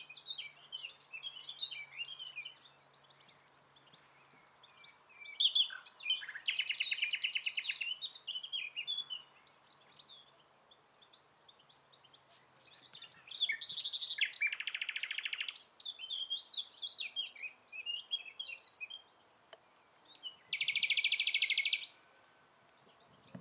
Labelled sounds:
Common Nightingale (Luscinia megarhynchos)
- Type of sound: song